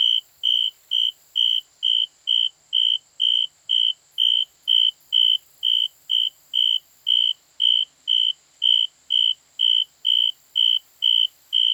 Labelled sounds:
Oecanthus euryelytra
- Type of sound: calling song